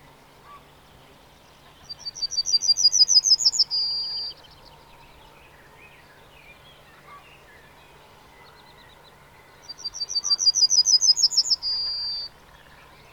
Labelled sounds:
Yellowhammer (Emberiza citrinella)
- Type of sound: song